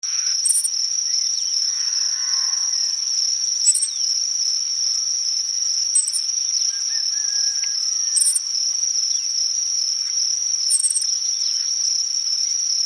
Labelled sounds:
Black-masked Finch (Coryphaspiza melanotis)
- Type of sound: song
- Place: Beni Biological Station (Beni)., Bolivia
- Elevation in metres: 200
- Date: 1997-07-27 8:11